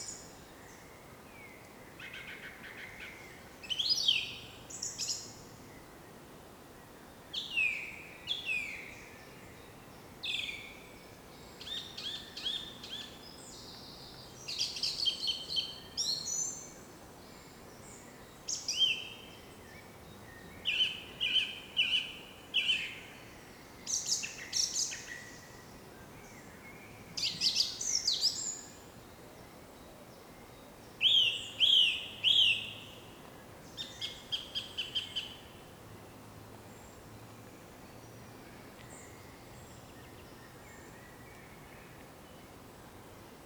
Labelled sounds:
Song Thrush (Turdus philomelos)
- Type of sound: song